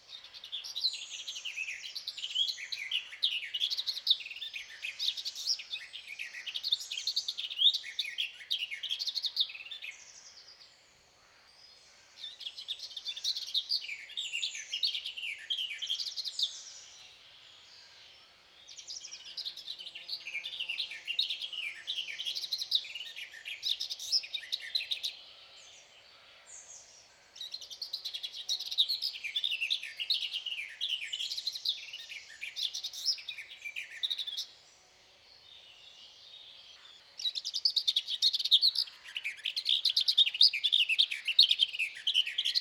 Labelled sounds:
Garden Warbler (Sylvia borin)